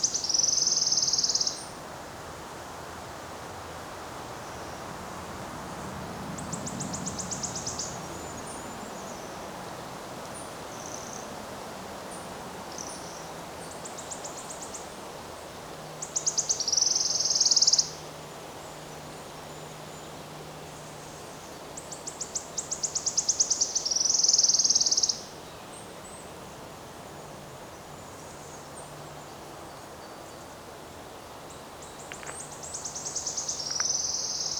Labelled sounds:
Wood Warbler (Phylloscopus sibilatrix)
- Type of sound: song